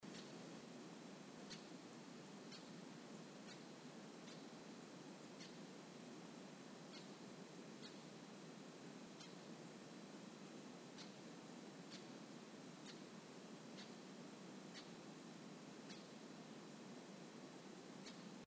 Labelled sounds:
Crimson-breasted Woodpecker (Dryobates cathpharius)
- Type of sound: call
- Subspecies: pyrrhothorax
- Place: Mount Victoria, Myanmar
- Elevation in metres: 2200
- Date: 2014-12-07 16:47